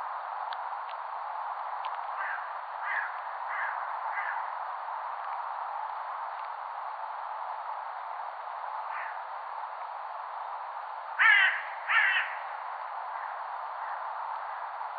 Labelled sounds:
Carrion Crow (Corvus corone)
- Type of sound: call